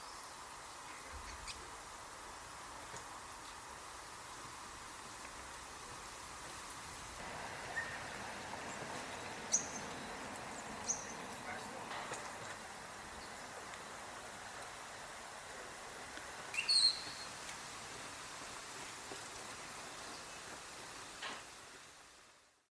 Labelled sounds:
Spotless Starling (Sturnus unicolor)
- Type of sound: song